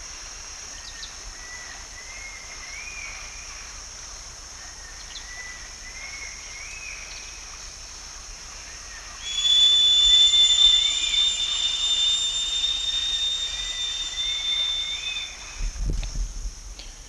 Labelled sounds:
Great Black Hawk (Buteogallus urubitinga)
- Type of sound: call